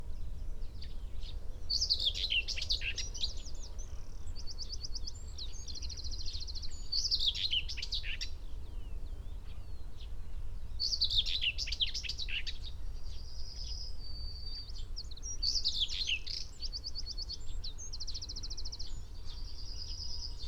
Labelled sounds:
Common Whitethroat (Curruca communis)
- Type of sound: song
- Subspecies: communis
- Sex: male
- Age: adult
- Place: Ryedale District, (near Helperthorpe), North Yorkshire, England, United Kingdom
- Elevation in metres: 80
- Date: 2020-07-14 07:28
- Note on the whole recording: Whitethroat song ... xlr SAS on tripod to MixPre3 ... not edited ... background noise